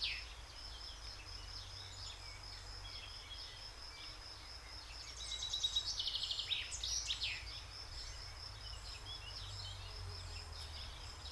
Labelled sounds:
Common Chaffinch (Fringilla coelebs)
- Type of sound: song